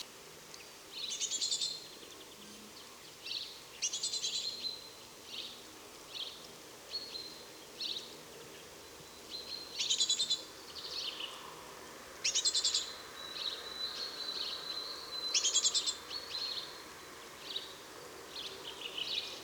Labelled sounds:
Great Tit (Parus major)
- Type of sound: call, "exotic call"
- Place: Saint-Pierre, Jura, Bourgogne-Franche-Comté, France
- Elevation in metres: 900
- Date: 2022-03-08 16:30